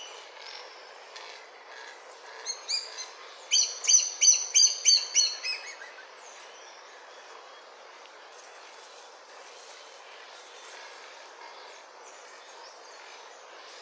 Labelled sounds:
Common Black Hawk (Buteogallus anthracinus)
- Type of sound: song